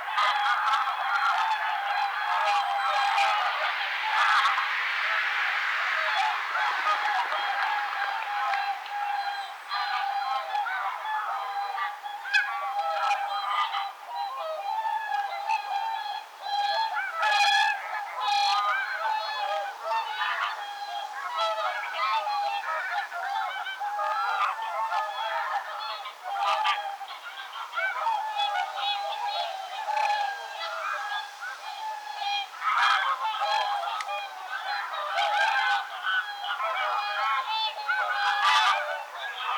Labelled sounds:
Whooper Swan (Cygnus cygnus)